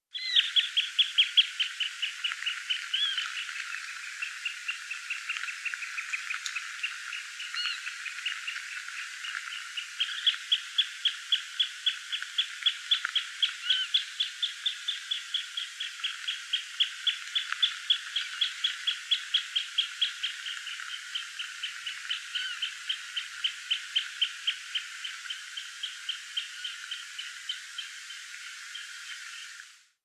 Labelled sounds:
Slender-billed Miner (Geositta tenuirostris)
- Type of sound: song
- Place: Pomacocha Lake, Junín, Peru
- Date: 2008-08-08 10:00
- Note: ID certainty 100%. (Archiv. tape 539 side A track 75 seq. A)